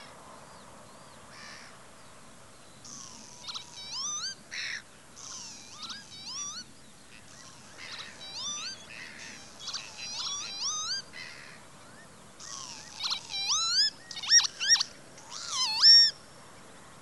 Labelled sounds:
Northern Lapwing (Vanellus vanellus)
- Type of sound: nocturnal flight call
- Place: Coddstown, Wexford, County Wexford, Ireland
- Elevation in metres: 0
- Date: 2022-05-07 02:00